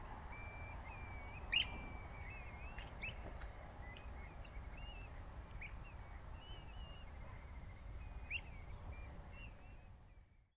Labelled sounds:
Pied Avocet (Recurvirostra avosetta)
- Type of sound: flight call
- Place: Port du Pavé (near Charron), Charente-Maritime, Nouvelle-Aquitaine, France
- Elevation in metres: 0
- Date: 2021-10-27 19:00
- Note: Calls before landing